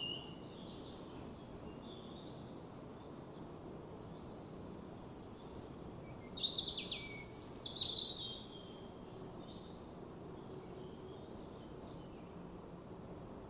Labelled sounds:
European Robin (Erithacus rubecula)
- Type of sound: song